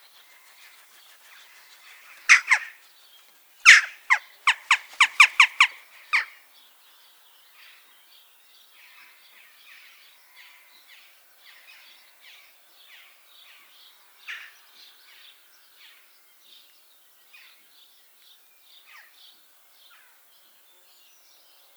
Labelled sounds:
Western Jackdaw (Coloeus monedula)